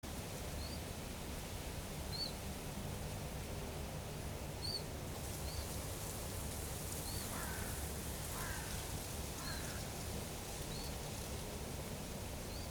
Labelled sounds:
Common Chiffchaff (Phylloscopus collybita)
- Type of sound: call, autumnal
- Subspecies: tristis
- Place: Novocheboksarsk, gorod Novocheboksarsk, Chuvashia, Russian Federation
- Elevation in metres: 50
- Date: 2013-10-06 09:30